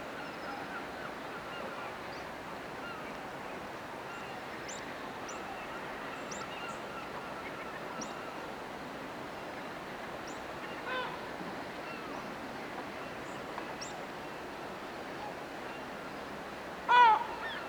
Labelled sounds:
European Herring Gull (Larus argentatus)
- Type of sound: nocturnal flight call